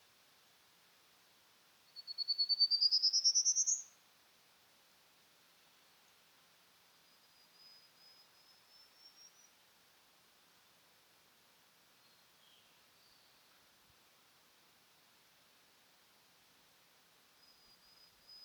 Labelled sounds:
Prairie Warbler (Setophaga discolor)
- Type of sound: song
- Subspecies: discolor
- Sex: male
- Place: Archbald Pothole State Park, Archbald, Lackawanna County, Pennsylvania, United States
- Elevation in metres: 360
- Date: 2016-06-15 15:00
- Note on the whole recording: Natural vocalizations; interval unchanged Recorded using Nokia Lumia 635 with Audio Recorder HiFi app; edited with Audacity: high-pass filter and volume amplification